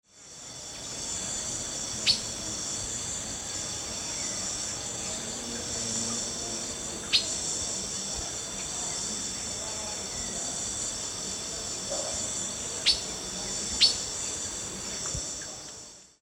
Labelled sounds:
Silver-beaked Tanager (Ramphocelus carbo)
- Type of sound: call
- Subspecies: carbo
- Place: Pastaza: Canelos, Ecuador
- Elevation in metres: 500
- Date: 1996-09-19